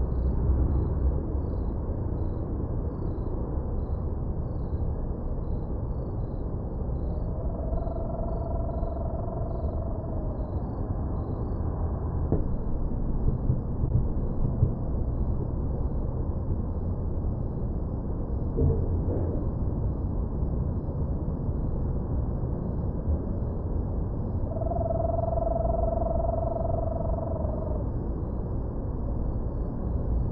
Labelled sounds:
Eastern Screech Owl (Megascops asio)
- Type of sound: song